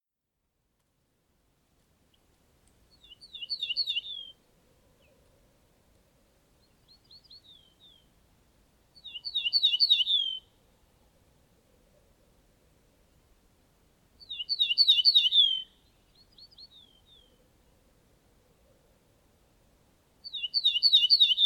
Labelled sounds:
Ortolan Bunting (Emberiza hortulana)
- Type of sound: song
- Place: Hössjö, Umeå, Västerbottens län, Sweden
- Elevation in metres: 80
- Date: 2020-05-22 06:00